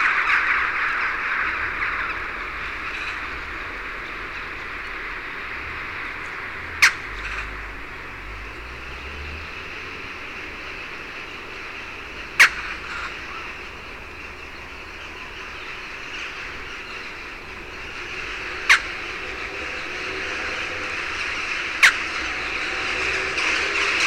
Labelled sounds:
Western Jackdaw (Coloeus monedula)